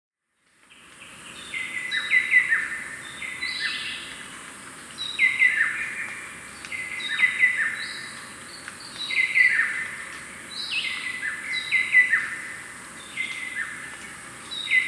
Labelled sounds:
Lesser Racket-tailed Drongo (Dicrurus remifer)
- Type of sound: call
- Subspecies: peracensis
- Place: Fraser's Hill, Pahang, Malaysia
- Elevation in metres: 1200
- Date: 2019-09-14 08:30